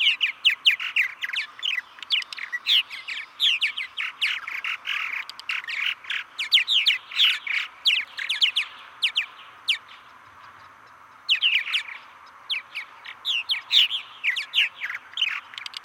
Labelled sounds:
Purple Martin (Progne subis)